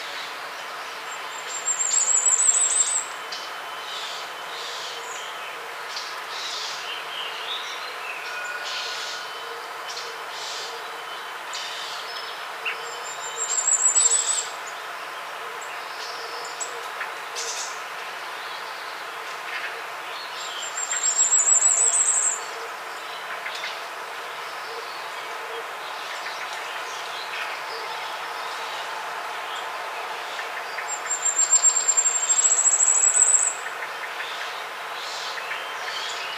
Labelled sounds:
Common Firecrest (Regulus ignicapilla)
- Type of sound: song
- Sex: male
- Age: adult
- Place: Montpellier, Hérault, Occitanie, France
- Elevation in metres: 40
- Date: 2024-02-20 07:29